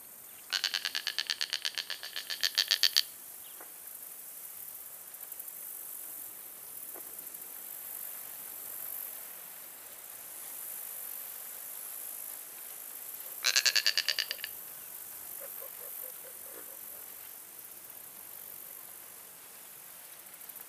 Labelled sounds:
Snail Kite (Rostrhamus sociabilis)